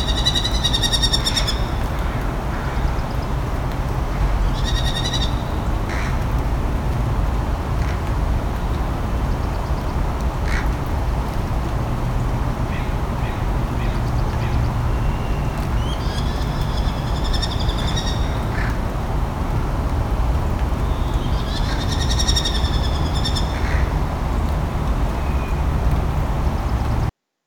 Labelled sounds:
Merlin (Falco columbarius)
- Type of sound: call